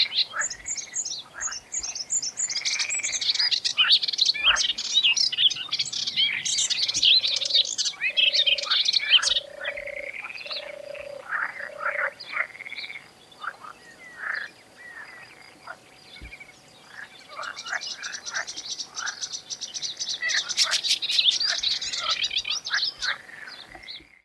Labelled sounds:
Melodious Warbler (Hippolais polyglotta)
- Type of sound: song